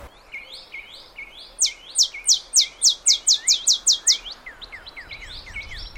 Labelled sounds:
Olive Sparrow (Arremonops rufivirgatus)
- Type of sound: call
- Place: Leona River Road, Dilley, Frio, Texas, United States
- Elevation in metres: 180
- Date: 2012-03-16 11:36
- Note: Single call